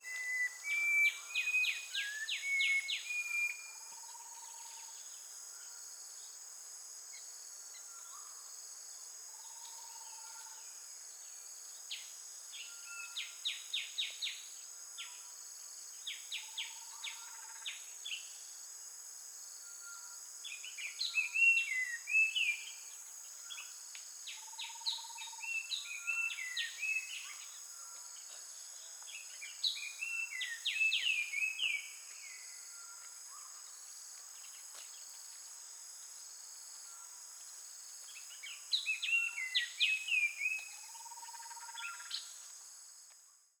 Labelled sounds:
Sooty-capped Babbler (Malacopteron affine)
- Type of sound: duet, song
- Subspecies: affine
- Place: Mersing (near Kahang), Johor, Malaysia
- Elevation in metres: 260
- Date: 2022-07-31 09:30